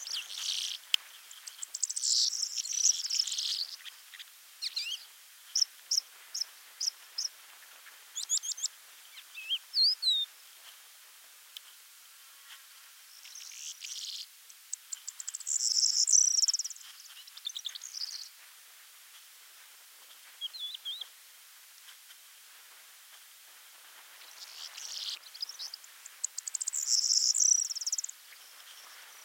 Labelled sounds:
Calandra Lark (Melanocorypha calandra)